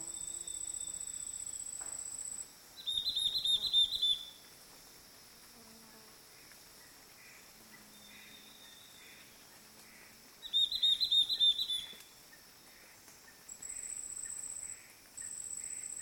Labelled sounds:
Ferruginous-backed Antbird (Myrmoderus ferrugineus)
- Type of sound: song